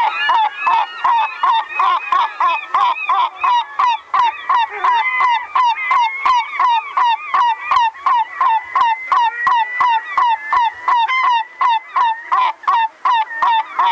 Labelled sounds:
Glaucous-winged Gull (Larus glaucescens)
- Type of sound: call